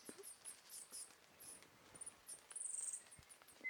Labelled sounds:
Rifleman (Acanthisitta chloris)
- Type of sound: call
- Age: juvenile
- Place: Boundary Stream Mainland Island Reserve (near Tutira), Hastings District, Hawke's Bay, New Zealand
- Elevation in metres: 750
- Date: 2018-11-30 09:38